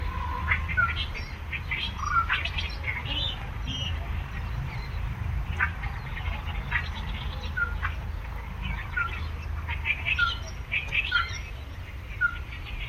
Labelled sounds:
Ruddy-breasted Crake (Zapornia fusca)
- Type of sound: call, song
- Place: Narkara wetland, Kashmir, India
- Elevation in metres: 1600
- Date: 2021-05-28 07:50